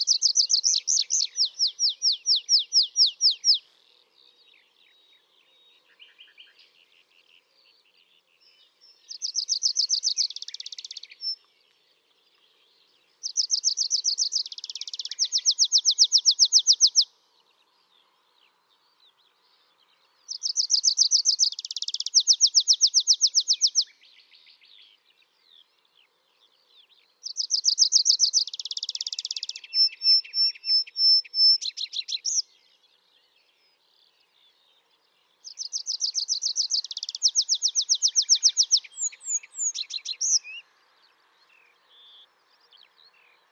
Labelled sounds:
Tree Pipit (Anthus trivialis)
- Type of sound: song